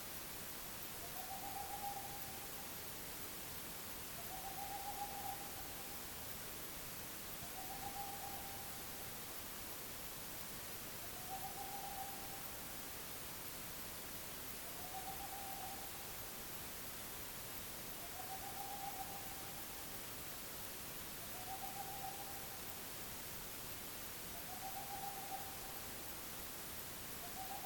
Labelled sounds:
Boreal Owl (Aegolius funereus)